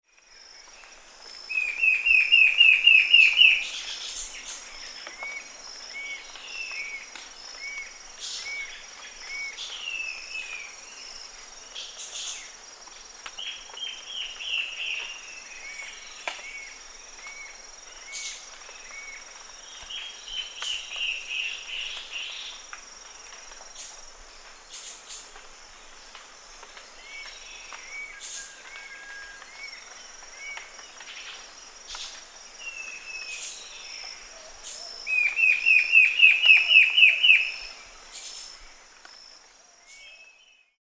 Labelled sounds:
Sooty Antbird (Percnostola fortis)
- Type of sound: canto
- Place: Linha C-30, Brazil
- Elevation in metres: 100
- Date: 2018-07-07 08:30